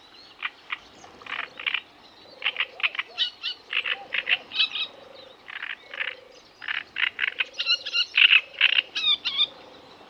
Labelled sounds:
Great Reed Warbler (Acrocephalus arundinaceus)
- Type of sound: song